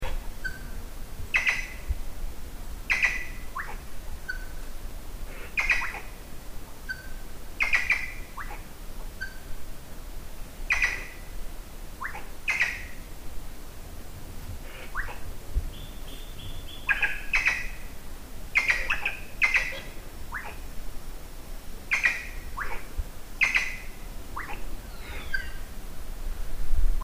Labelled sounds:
Plush-crested Jay (Cyanocorax chrysops)
- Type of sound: song
- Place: Alrededores Lago Limon (Itiyuro), Salvador Mazza, Salta, Argentina
- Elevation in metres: 700
- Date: 2013-01-23 11:00